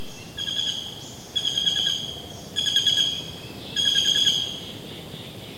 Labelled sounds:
Common Flameback (Dinopium javanense)
- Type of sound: flight call
- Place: Carita, Kabupaten Pandeglang, Banten, Indonesia
- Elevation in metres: 10
- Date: 2015-05-16 09:00